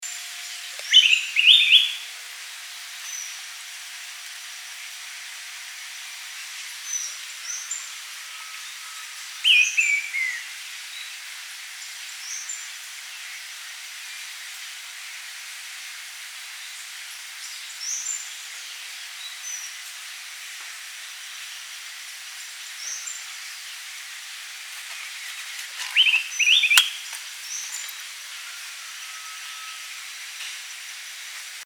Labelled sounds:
Araripe Manakin (Antilophia bokermanni)
- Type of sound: call, song
- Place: Arajara Park, Crato, Ceará, Brazil
- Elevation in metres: 950
- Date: 2013-01-16 12:00
- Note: Natural vocalizations from an adult male perched about 3-6m up in midstory of semi-humid grotto with taller trees at edge of water park